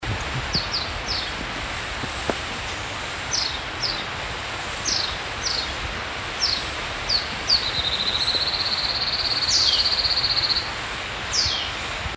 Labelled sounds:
Foothill Elaenia (Myiopagis olallai)
- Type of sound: call, song
- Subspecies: olallai
- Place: Zamora-Chinchipe: 1-2 km W Shaimi, Nangaritza Valley, Ecuador
- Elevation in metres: 930
- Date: 2007-03-31 10:50